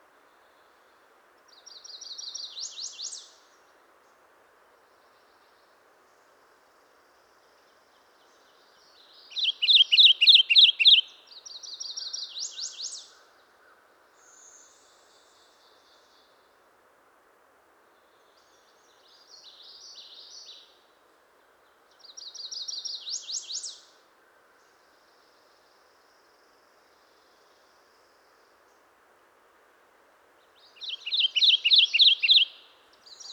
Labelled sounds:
Kentucky Warbler (Geothlypis formosa)
- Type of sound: song